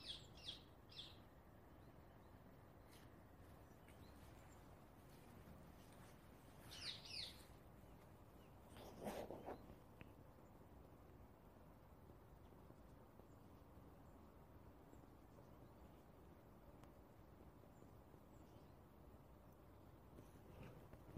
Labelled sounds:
Rose-ringed Parakeet (Psittacula krameri)
- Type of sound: call